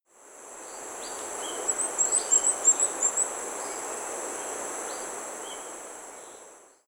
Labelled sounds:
Scarlet-backed Flowerpecker (Dicaeum cruentatum)
- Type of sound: song
- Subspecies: nigrimentum
- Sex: male
- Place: Sarawak; Sri Aman Division, Batang Ai National Park, Lubang Baya field station, Malaysia
- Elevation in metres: 150
- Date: 2017-10-13 17:30
- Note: perched above second growth clearing with ferns at forest edge Field Number: SWK2017 JRS 245